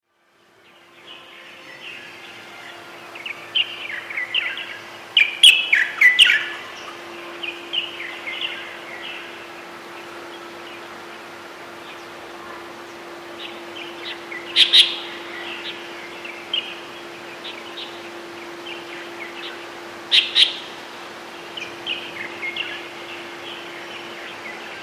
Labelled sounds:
Light-vented Bulbul (Pycnonotus sinensis)
- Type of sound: call, song
- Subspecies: hainanus
- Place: Hainan Sheng, China
- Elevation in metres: 10
- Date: 2018-12-02 16:00